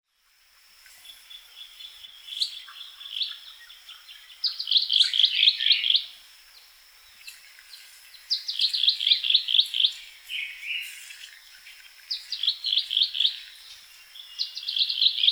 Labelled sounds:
Buff-throated Apalis (Apalis rufogularis)
- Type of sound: song
- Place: Buhoma, Bwindi Impenetrable Forest, Uganda
- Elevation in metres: 1500
- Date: 2015-03-01 10:47